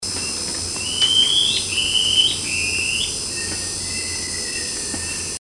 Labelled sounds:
White-throated Antbird (Oneillornis salvini)
- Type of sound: song
- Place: Reserva Extrativista Alto Juruá. Lago Ceará, Brazil
- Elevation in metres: 220
- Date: 1999-09-23 10:30
- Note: at ant swarm